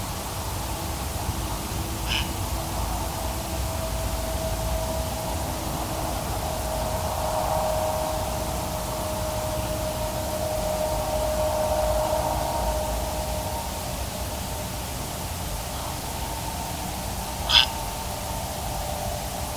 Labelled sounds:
Purple Heron (Ardea purpurea)
- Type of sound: flight call, nocturnal flight call
- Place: Heilbronn (near Leingarten), Stuttgart, Baden-Württemberg, Germany
- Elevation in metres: 170
- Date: 2021-09-18 02:17